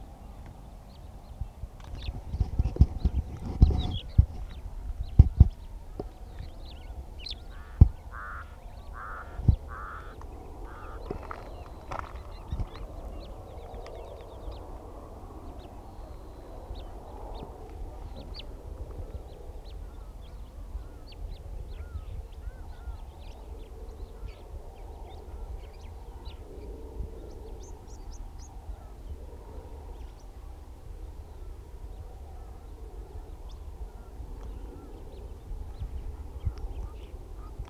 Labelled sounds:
Grey-backed Sparrow-Lark (Eremopterix verticalis)
- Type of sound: call